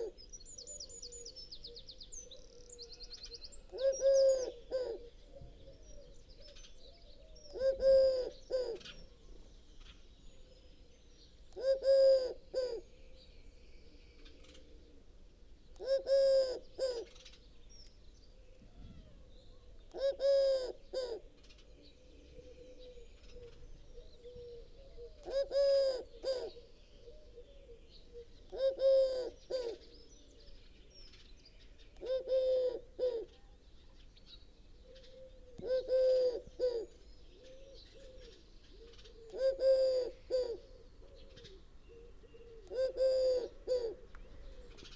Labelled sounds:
Eurasian Collared Dove (Streptopelia decaocto)
- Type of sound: song